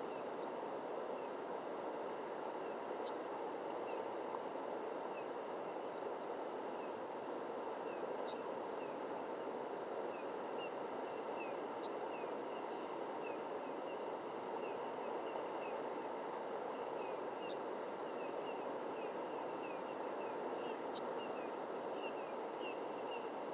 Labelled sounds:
Eurasian Bullfinch (Pyrrhula pyrrhula)